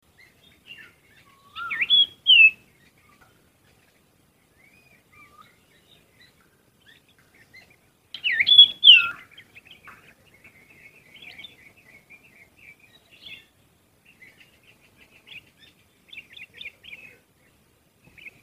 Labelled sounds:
Common Iora (Aegithina tiphia)
- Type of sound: call, song
- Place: Pale-Velsao, Goa, India
- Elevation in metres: 10
- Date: 2014-06-29 08:30